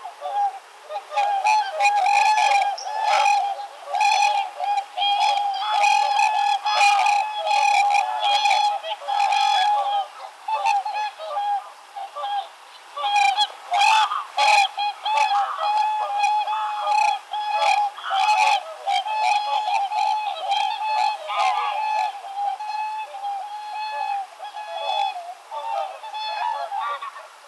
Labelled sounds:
Whooper Swan (Cygnus cygnus)